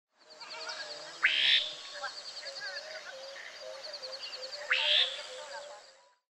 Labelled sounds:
Croaking Cisticola (Cisticola natalensis)
- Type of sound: song
- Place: Kalwelwa area, Mwinilunga, North-Western province, Zambia
- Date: 2019-09-19 18:15